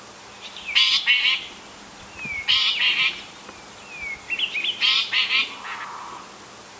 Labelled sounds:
Southern Fiscal (Lanius collaris)
- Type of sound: call
- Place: Barkly East (near Rhodes), Drakensberg District, Eastern Cape, South Africa
- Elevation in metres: 1800
- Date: 2015-03-21 06:30
- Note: Bird heard calling from a small tree in the early morning